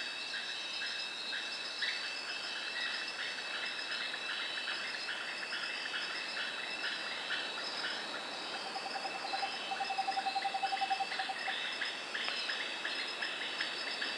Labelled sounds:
Black-capped Screech Owl (Megascops atricapilla)
- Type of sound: song